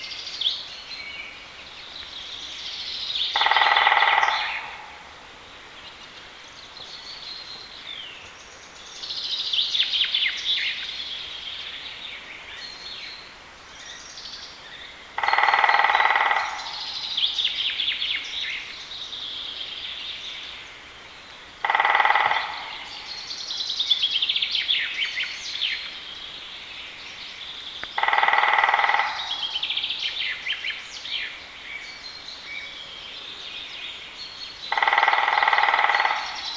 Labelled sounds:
Lesser Spotted Woodpecker (Dryobates minor)
- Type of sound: drumming